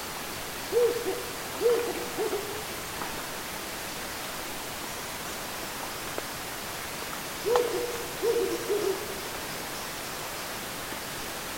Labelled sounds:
African Wood Owl (Strix woodfordii)
- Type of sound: call